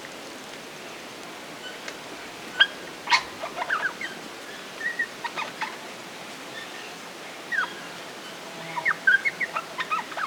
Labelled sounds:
Pale-headed Rosella (Platycercus adscitus)
- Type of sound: song